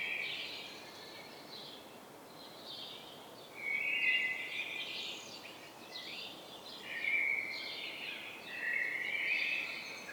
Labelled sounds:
Common Blackbird (Turdus merula)
- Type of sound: song